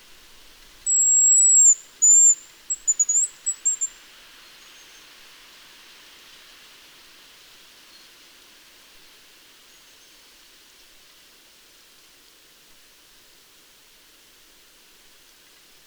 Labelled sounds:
Hazel Grouse (Tetrastes bonasia)
- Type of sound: song